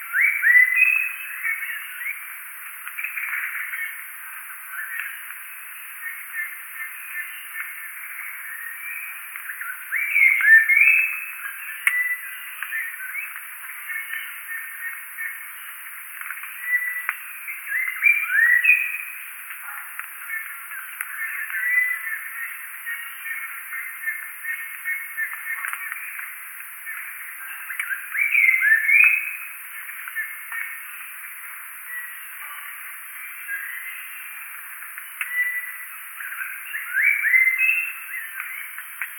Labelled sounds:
Tanzanian Illadopsis (Illadopsis distans)
- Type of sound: song